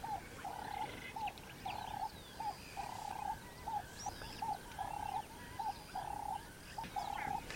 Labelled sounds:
Ring-necked Dove (Streptopelia capicola)
- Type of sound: song
- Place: Ol Pajeta Conservancy, Laikipia, Kenya
- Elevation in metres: 1800
- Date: 2015-05-01 18:00